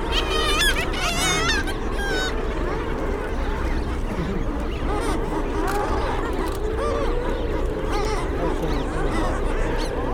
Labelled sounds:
Common Murre (Uria aalge)